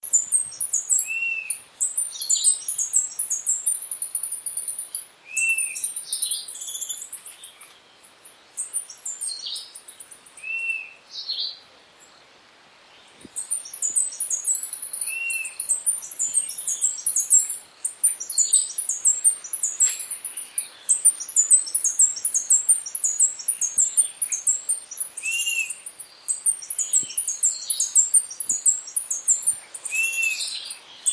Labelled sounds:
Orange-billed Sparrow (Arremon aurantiirostris)
- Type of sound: song
- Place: Wilson Botanical Garden, Las Cruces, Puntaneras, Costa Rica
- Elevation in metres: 1200
- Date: 2014-03-27 06:00